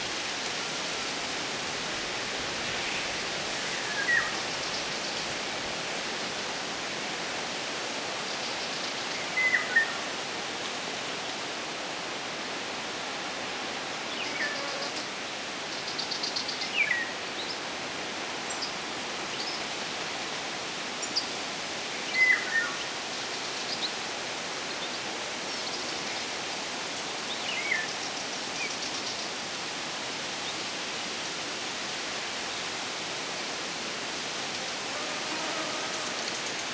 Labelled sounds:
Eurasian Golden Oriole (Oriolus oriolus)
- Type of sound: song